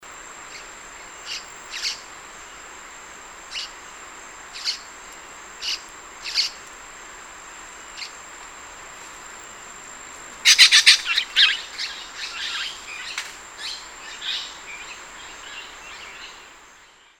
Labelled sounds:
Bald Parrot (Pyrilia aurantiocephala)
- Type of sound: call
- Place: Pousada Thaimaçu. Rio São Benedito, Brazil
- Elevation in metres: 180
- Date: 2003-04-09 16:55
- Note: 4 birds feeding in a tree in secondary growth beside the river and then flying off